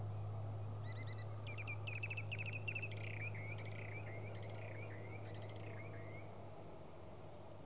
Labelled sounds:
Short-billed Dowitcher (Limnodromus griseus)
- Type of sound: song
- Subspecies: caurinus
- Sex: male
- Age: adult
- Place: Crag Lake, Tagish, Yukon, Canada
- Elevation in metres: 800
- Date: 2022-06-16 05:30
- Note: Song introduced by alternate call that is seemingly quite common on breeding grounds. Known breeding site